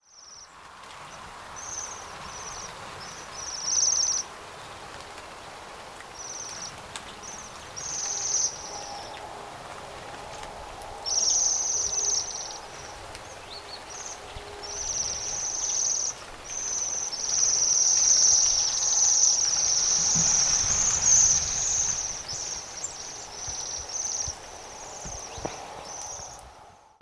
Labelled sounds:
Bohemian Waxwing (Bombycilla garrulus)
- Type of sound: call
- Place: Kolsätt, Jollars, Sweden
- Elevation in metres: 360
- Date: 2021-10-23 15:45
- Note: En flock på trettio